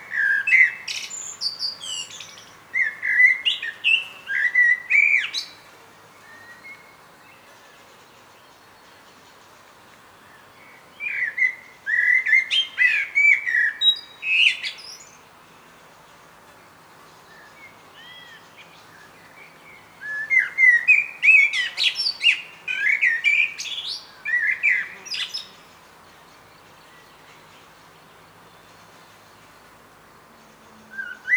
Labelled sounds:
Common Blackbird (Turdus merula)
- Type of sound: song